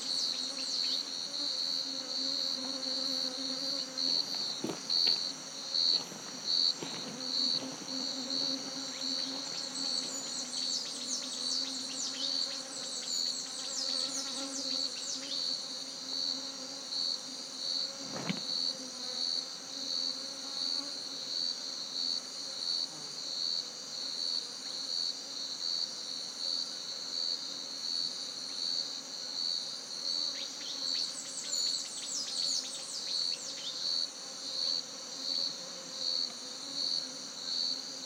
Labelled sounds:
Palm Tanager (Thraupis palmarum)
- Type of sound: song